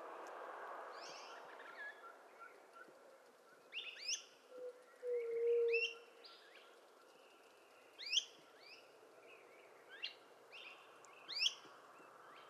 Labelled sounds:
White-tipped Dove (Leptotila verreauxi)
- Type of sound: song